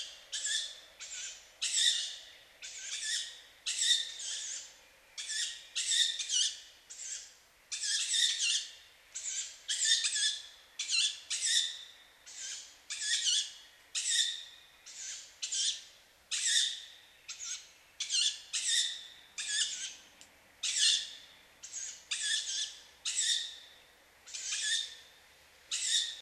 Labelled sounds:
Tawny Owl (Strix aluco)
- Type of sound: begging call